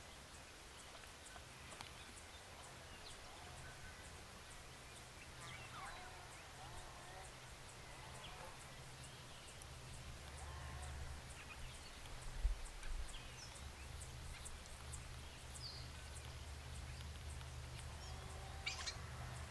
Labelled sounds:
Gurney's Sugarbird (Promerops gurneyi)
- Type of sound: call